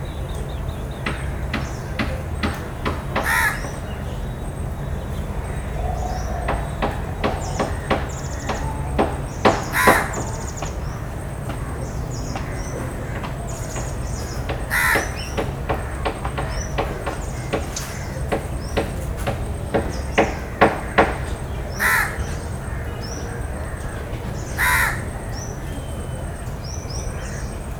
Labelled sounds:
House Crow (Corvus splendens)
- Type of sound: call